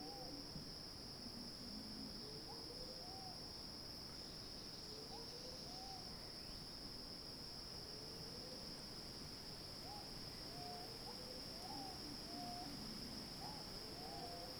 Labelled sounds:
Vanuatu Imperial Pigeon (Ducula bakeri)
- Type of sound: call
- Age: adult
- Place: Espiritu Santo (near Nokowula), Sanma Province, Vanuatu
- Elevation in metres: 1300
- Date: 2021-08-31 14:51
- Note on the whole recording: A series of very low frequency (250Hz, quarter of a kilohertz) humming coming from the bird perched, listen at 0:01, 0:13, 0:30, 0:34, 0:50